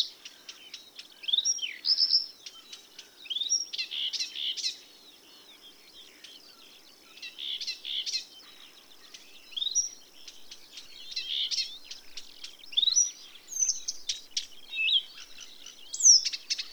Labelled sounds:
Blyth's Reed Warbler (Acrocephalus dumetorum)